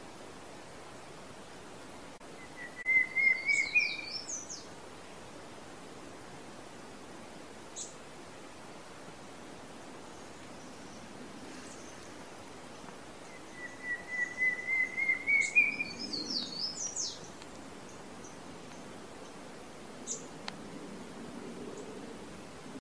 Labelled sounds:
Speckle-breasted Antpitta (Cryptopezus nattereri)
- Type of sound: call